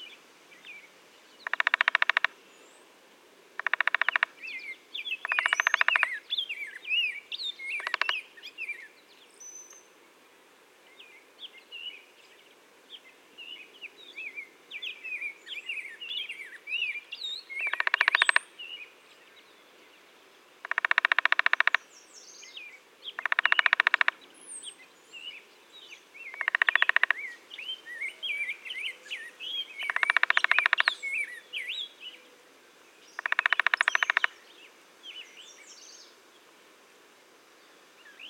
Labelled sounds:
Downy Woodpecker (Dryobates pubescens)
- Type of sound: drumming